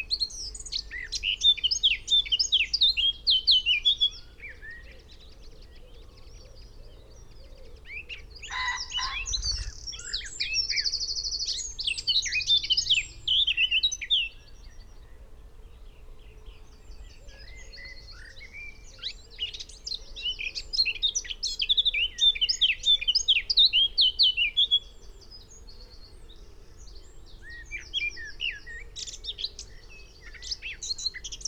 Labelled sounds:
Eurasian Blackcap (Sylvia atricapilla)
- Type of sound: song